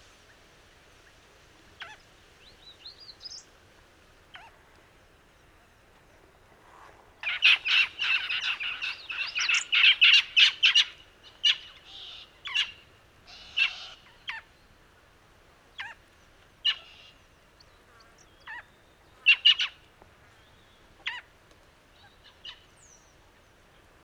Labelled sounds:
Eastern Bluebonnet (Northiella haematogaster)
- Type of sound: call